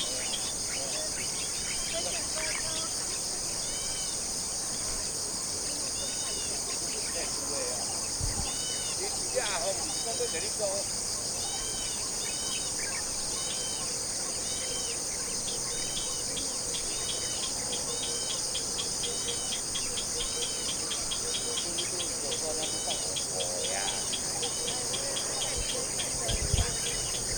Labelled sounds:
Slaty-breasted Rail (Lewinia striata)
- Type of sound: song